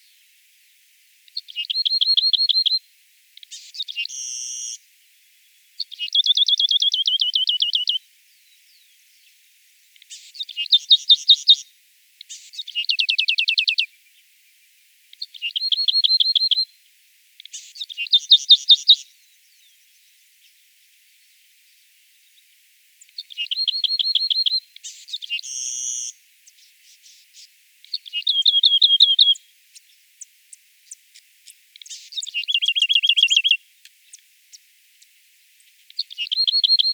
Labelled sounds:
Grass Wren (Cistothorus platensis)
- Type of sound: song